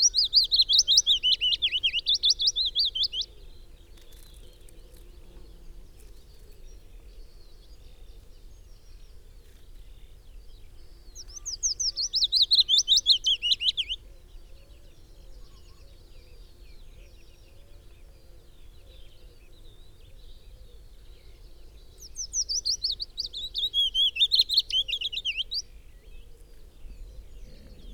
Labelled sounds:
Willow Warbler (Phylloscopus trochilus)
- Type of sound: song